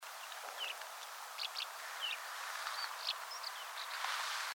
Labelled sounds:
Greater Short-toed Lark (Calandrella brachydactyla)
- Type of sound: call, song
- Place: Akrotiri, Limassol, Cyprus
- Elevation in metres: 0
- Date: 2022-04-23 07:30